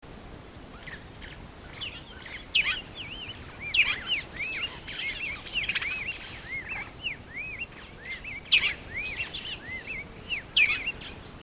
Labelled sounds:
Black-crowned Tchagra (Tchagra senegalus)
- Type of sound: song
- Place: American Campsite, Langano, Ethiopia
- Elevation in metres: 1666
- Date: 2010-02-28